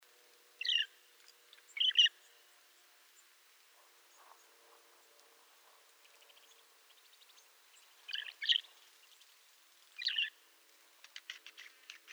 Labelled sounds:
Loggerhead Shrike (Lanius ludovicianus)
- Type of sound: call, song
- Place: San Simon Cienega, Cochise County, Arizona, United States
- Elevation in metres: 1100
- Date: 2014-10-26 09:05
- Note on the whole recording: third recording of this individual; same bird, same high, exposed perch; wintering bird (assumed winter territorial song)